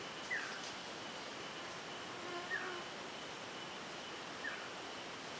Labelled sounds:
Plain Antvireo (Dysithamnus mentalis)
- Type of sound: call
- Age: adult
- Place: Fazenda São Miguel, Itajá, Goiás, Brazil
- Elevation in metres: 550
- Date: 2023-10-19 11:11
- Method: in the hand